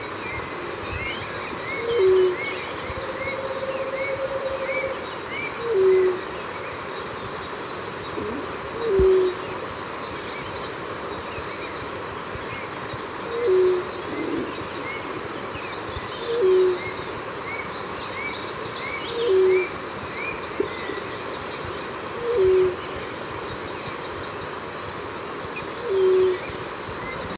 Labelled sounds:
White-throated Quail-Dove (Zentrygon frenata)
- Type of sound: song